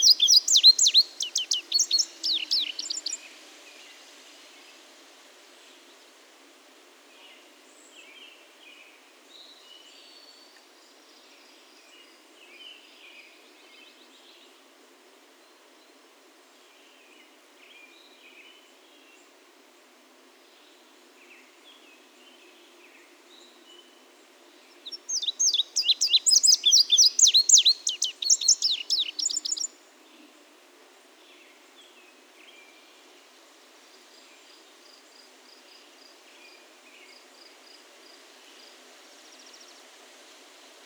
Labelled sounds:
Indigo Bunting (Passerina cyanea)
- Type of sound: song